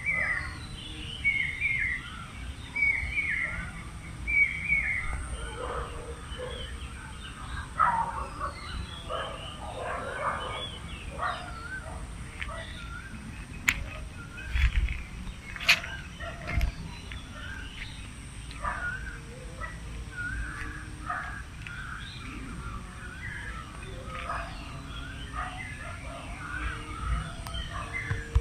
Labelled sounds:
Asian Koel (Eudynamys scolopaceus)